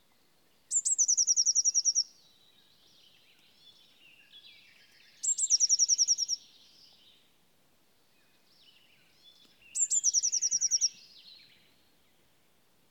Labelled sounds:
Eurasian Blue Tit (Cyanistes caeruleus)
- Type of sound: song
- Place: Ärtsjöarna, Falun, Sweden
- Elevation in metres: 180
- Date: 2014-06-07 04:15